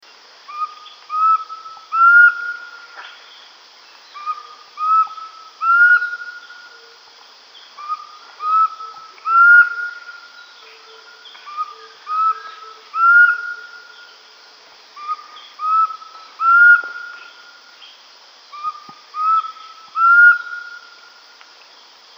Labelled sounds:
Black Cuckoo (Cuculus clamosus)
- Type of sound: song
- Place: Bobiri Butterfly Reserve, Ghana
- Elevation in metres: 240
- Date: 2016-04-14